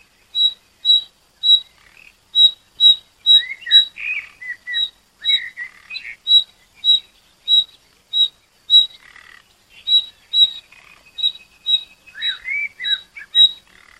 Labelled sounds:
Common Nightingale (Luscinia megarhynchos)
- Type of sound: call